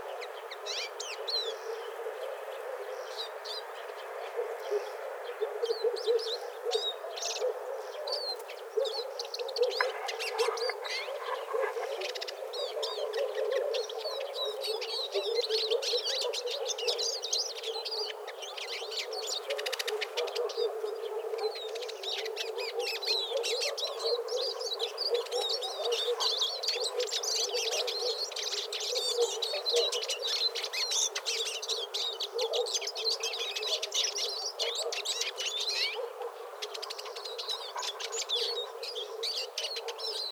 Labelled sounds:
Eurasian Siskin (Spinus spinus)